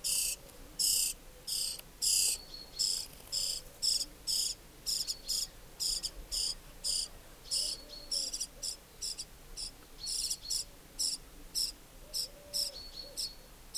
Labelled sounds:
Common Starling (Sturnus vulgaris)